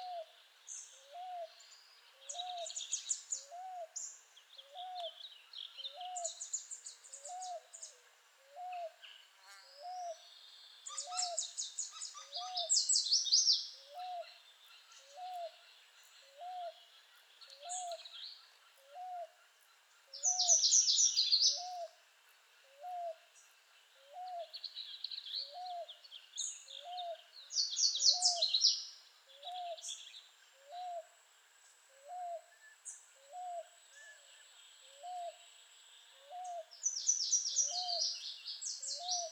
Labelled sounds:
Common Ground Dove (Columbina passerina)
- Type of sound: song